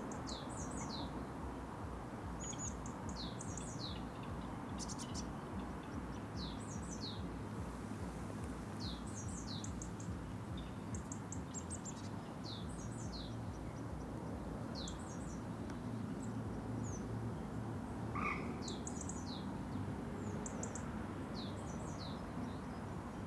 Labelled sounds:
Great Tit (Parus major)
- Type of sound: call